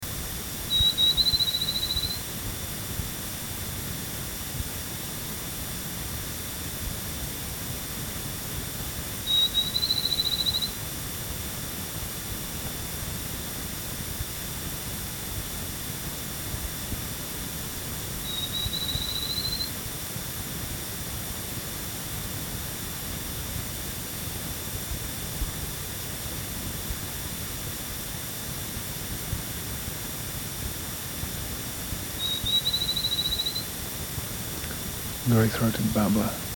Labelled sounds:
Grey-throated Babbler (Stachyris nigriceps)
- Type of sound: song
- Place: Berastagi, North Sumatra Region, Sumatra, Indonesia
- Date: 1994-08-15